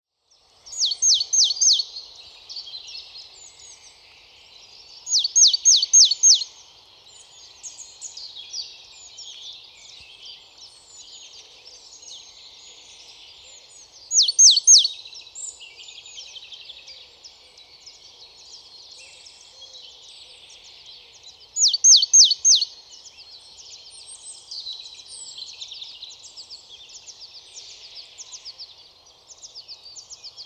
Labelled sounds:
Marsh Tit (Poecile palustris)
- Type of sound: song
- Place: Niepołomice Forest, Wieliczka County, Lesser Poland Voivodeship, Poland
- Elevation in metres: 200
- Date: 2024-03-31 08:20
- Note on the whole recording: High-pass filtered. mixpre3 + pro mini parabolic (aom5024)